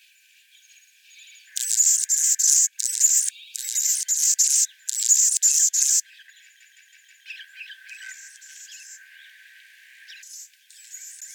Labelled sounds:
Anna's Hummingbird (Calypte anna)
- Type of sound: Song